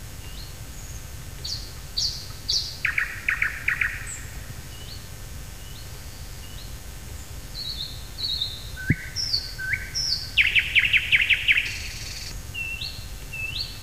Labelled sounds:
Thrush Nightingale (Luscinia luscinia)
- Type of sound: song